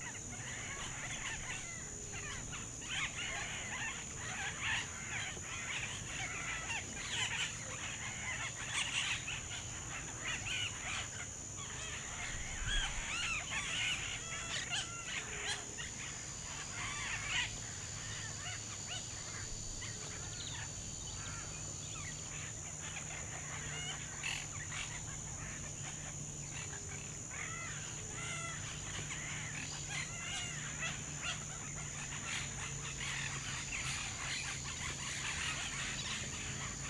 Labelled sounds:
Blue-crowned Parakeet (Thectocercus acuticaudatus)